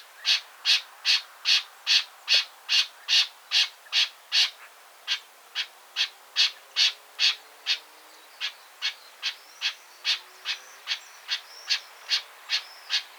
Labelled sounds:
Red-legged Partridge (Alectoris rufa)
- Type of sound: alarm call